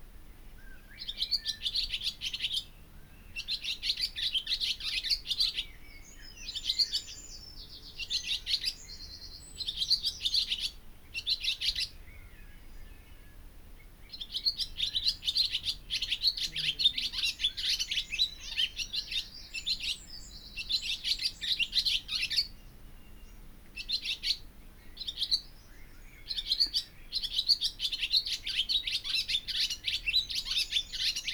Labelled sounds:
Barn Swallow (Hirundo rustica)
- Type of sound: song